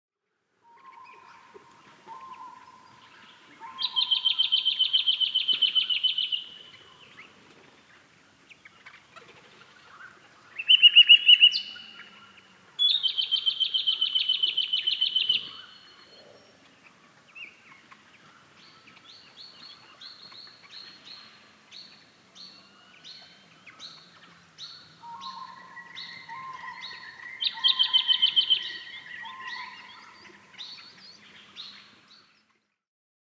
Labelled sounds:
Jacky Winter (Microeca fascinans)
- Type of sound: song
- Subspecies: fascinans
- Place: The Pilliga, New South Wales, Australia
- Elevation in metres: 320
- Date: 2020-06-27 08:30